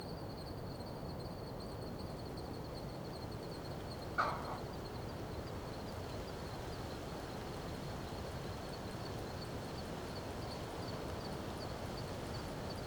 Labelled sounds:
Australian White Ibis (Threskiornis molucca)
- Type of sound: call
- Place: Meningie West, Coorong District Council, South Australia, Australia
- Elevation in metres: 10
- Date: 2022-03-12 20:00